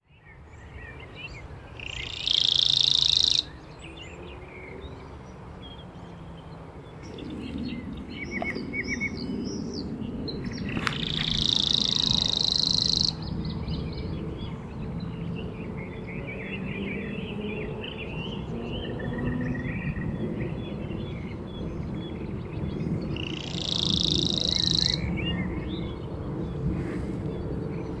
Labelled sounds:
Savi's Warbler (Locustella luscinioides)
- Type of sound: song
- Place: Berlin, Berlin, Germany
- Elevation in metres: 70
- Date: 2014-05-10 00:00